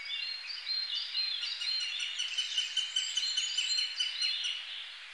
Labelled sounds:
Eurasian Sparrowhawk (Accipiter nisus)
- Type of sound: call
- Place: Bieszczadzki PN, Nasiczne, Carphatian Mountains, Poland
- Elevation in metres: 700
- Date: 2020-05-25 5:30
- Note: automatic record, mixed forest near the nest